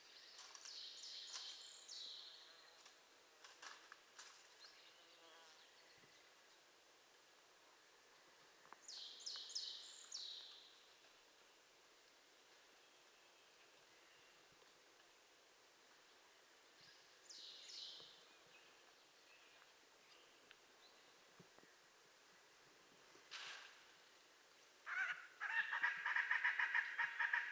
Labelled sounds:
Spotted Wren (Campylorhynchus gularis)